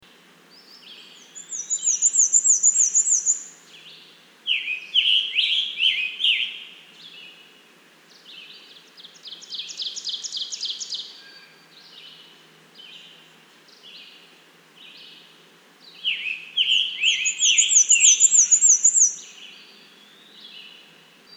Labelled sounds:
Black-and-white Warbler (Mniotilta varia)
- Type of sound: song
- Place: Lancy Brook Wetlands Brookline / Mason, Hillsborough County, New Hampshire, United States
- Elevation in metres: 110
- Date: 2019-06-08 09:30